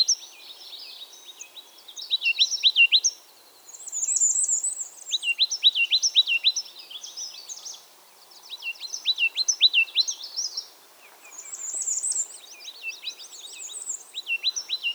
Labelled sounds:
Ruby-crowned Kinglet (Corthylio calendula)